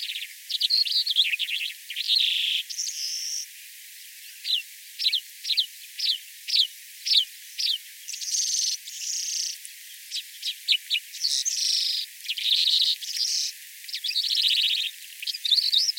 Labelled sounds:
Calandra Lark (Melanocorypha calandra)
- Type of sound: song